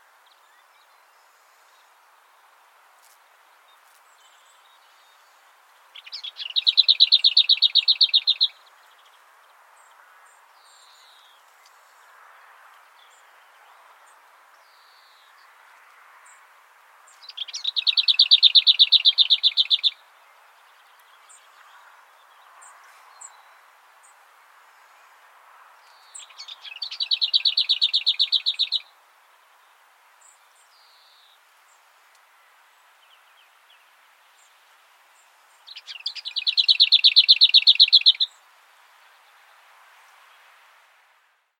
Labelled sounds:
Lesser Whitethroat (Curruca curruca)
- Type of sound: song